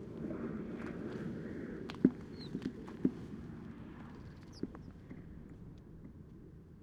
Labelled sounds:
Temminck's Lark (Eremophila bilopha)
- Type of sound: call
- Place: Rumah, Riyadh Province, Saudi Arabia
- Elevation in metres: 700
- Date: 2022-12-07 10:30
- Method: in the hand